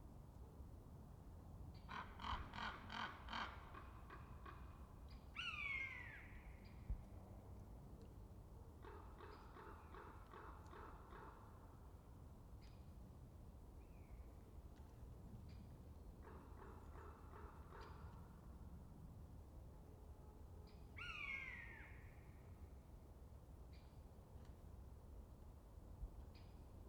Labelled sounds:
Northern Raven (Corvus corax)
- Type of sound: call